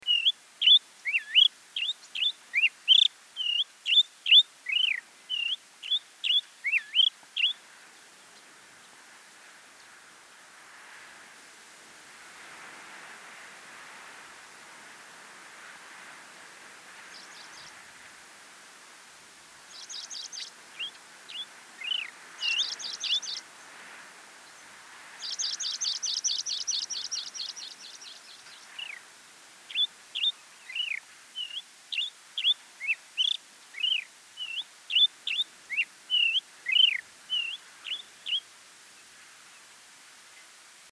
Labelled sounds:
Ant-eating Chat (Myrmecocichla formicivora)
- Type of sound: song
- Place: Wakkerstroom "Lark Loop", Pixley Ka Seme Local Municipality, Eastvaal District Council, Mpumalanga, South Africa
- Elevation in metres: 1900
- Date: 2019-11-02 06:10